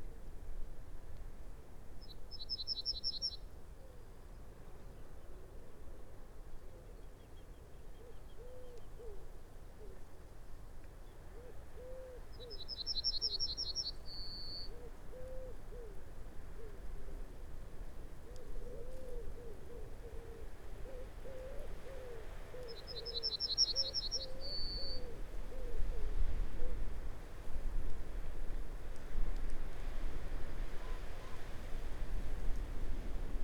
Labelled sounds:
Yellowhammer (Emberiza citrinella)